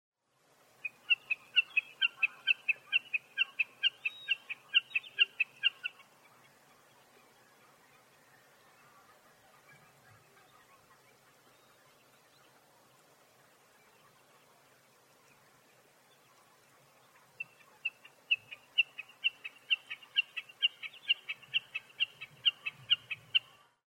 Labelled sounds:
Common Snipe (Gallinago gallinago)
- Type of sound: song
- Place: Hjälstaviken, Uppland, Sweden
- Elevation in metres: 50
- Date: 2011-05-09 22:00